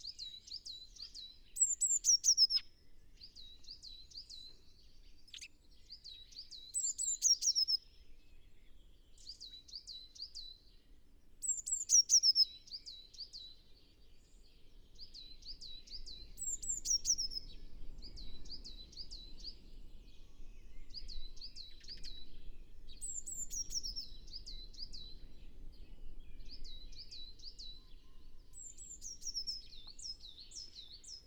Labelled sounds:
Coal Tit (Periparus ater)
- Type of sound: song